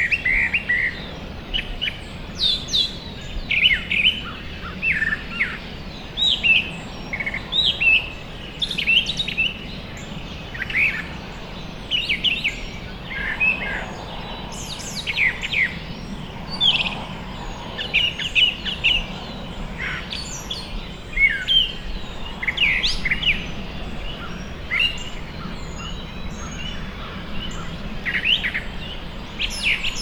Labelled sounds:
Brown Thrasher (Toxostoma rufum)
- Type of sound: song